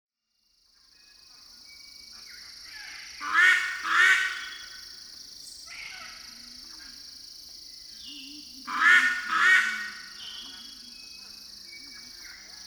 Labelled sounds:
Red-billed Brushturkey (Talegalla cuvieri)
- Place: near Malagufuk, Klasow Valley, Sorong, Papua Barat, Indonesia
- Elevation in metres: 100
- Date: 2019-08-21 06:15